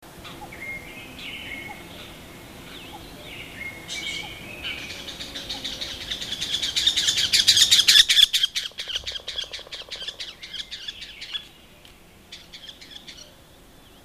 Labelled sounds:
Brown Shrike (Lanius cristatus)
- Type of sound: alarm call, call, flight call
- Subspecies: cristatus
- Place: Milkovsky District, Kamchatka Krai, Russian Federation
- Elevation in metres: 60
- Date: 2008-06-11 05:30